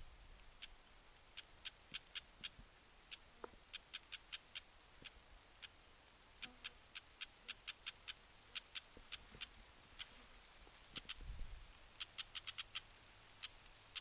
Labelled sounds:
Booted Warbler (Iduna caligata)
- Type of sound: call